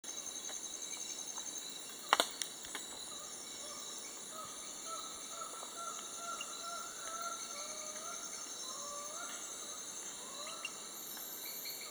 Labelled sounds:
Slaty-backed Forest Falcon (Micrastur mirandollei)
- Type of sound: call
- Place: Portel, Portel, Pará, Brazil
- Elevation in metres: 10
- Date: 2016-01-24 06:00
- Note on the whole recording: Terra Firme forest. Recording filtered a little bit